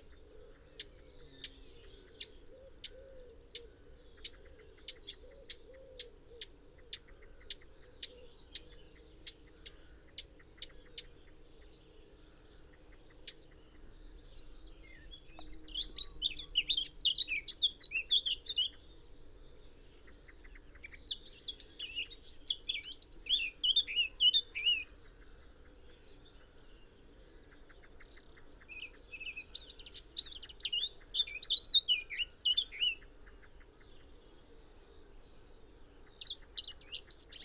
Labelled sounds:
Eurasian Blackcap (Sylvia atricapilla)